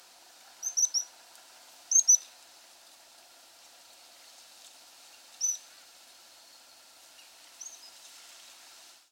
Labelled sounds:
Common Sandpiper (Actitis hypoleucos)
- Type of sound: call
- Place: Nordfriesland (near Reußenköge), Schleswig-Holstein, Germany
- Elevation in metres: 0
- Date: 2018-09-17 06:00